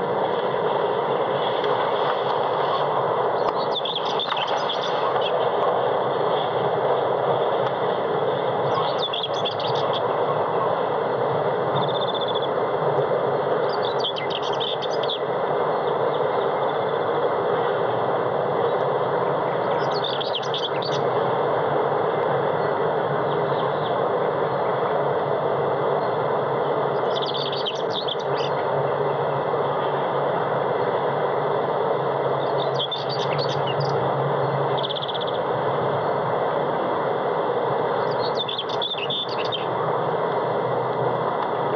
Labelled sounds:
Common Whitethroat (Curruca communis)
- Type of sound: song